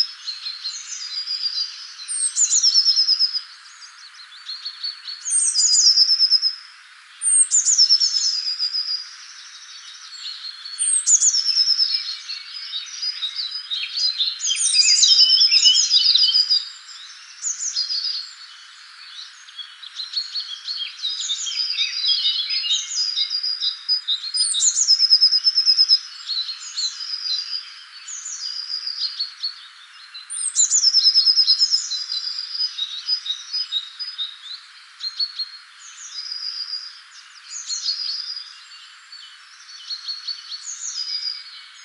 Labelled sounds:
Eurasian Blue Tit (Cyanistes caeruleus)
- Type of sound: song